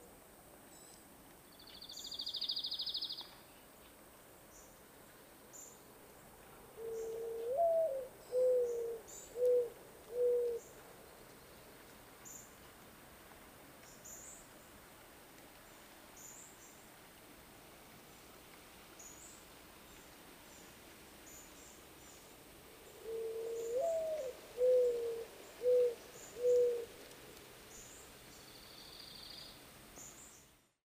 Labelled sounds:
Mourning Dove (Zenaida macroura)
- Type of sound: song